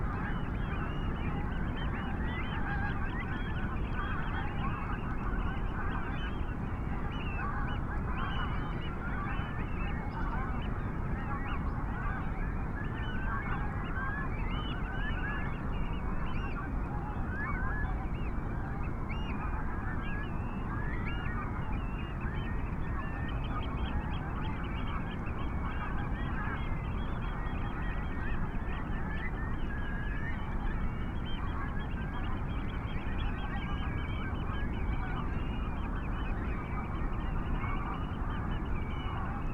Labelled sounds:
Pink-footed Goose (Anser brachyrhynchus)